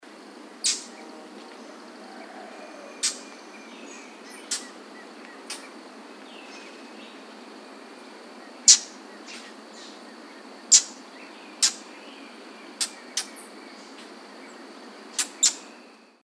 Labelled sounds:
Rufous Gnateater (Conopophaga lineata)
- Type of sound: call
- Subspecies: vulgaris
- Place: Boraceia Biological Station, SP state, Brazil
- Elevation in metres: 825
- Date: 2000-04-05 06:04
- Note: Humid montane forest. Two or more birds calling, on both sides of the road